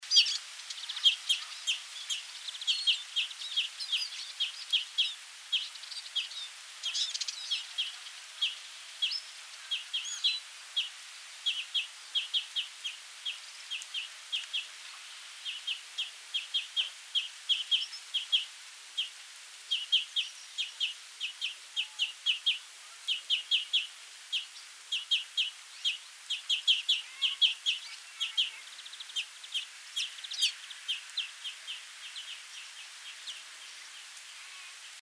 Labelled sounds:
Red Crossbill (Loxia curvirostra)
- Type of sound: call
- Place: Bečov nad Teplou, Karlovarský kraj, Czech Republic
- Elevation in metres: 500
- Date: 2021-08-31 17:27
- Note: Birds attracted by Juniper Trees near graveyard